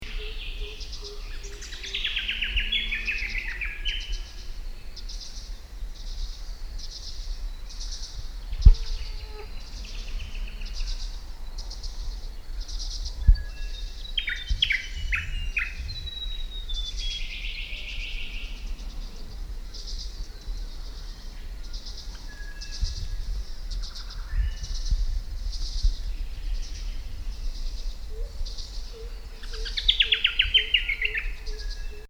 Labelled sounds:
Yellow-faced Honeyeater (Caligavis chrysops)
- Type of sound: song
- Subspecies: barroni
- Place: Kaban, QLD, Australia
- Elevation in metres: 950
- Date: 2011-12-06 8:00